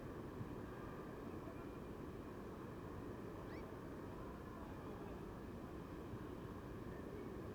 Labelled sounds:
Fieldfare (Turdus pilaris)
- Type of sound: call, flight call, nocturnal flight call
- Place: Leno, Provincia di Brescia, Lombardia, Italy
- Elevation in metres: 70
- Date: 2023-11-14 21:00